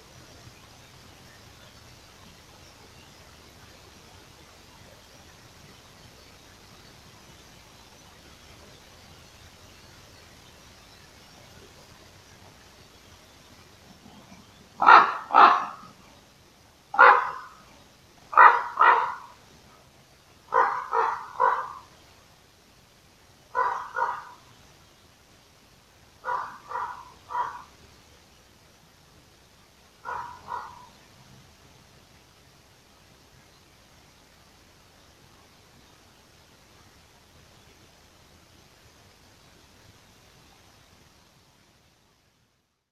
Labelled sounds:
Northern Raven (Corvus corax)